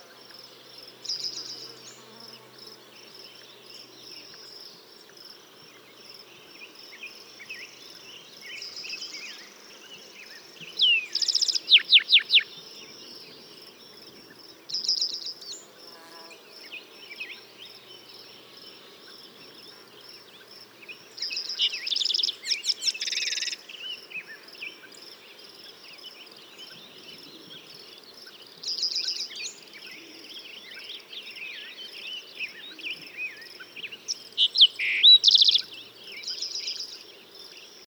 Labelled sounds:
Green-tailed Towhee (Pipilo chlorurus)
- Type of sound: song